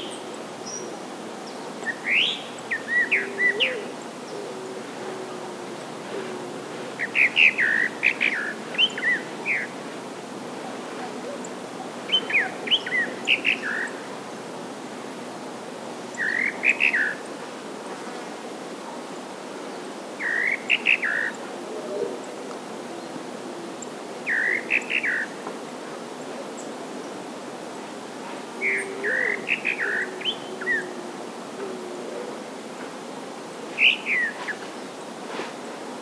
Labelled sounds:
Tropical Mockingbird (Mimus gilvus)
- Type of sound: song